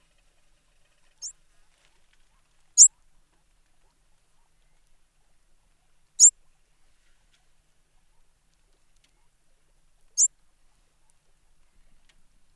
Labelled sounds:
White-winged Diuca Finch (Diuca speculifera)
- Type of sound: call